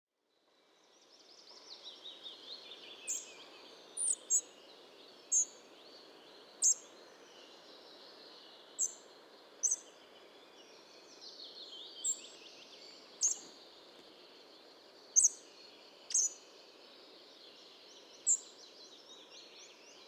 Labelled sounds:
Spotted Flycatcher (Muscicapa striata)
- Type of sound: song
- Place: Hedsmossen, Hjo Västra Götaland, Sweden
- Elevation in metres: 180
- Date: 2016-05-21 08:08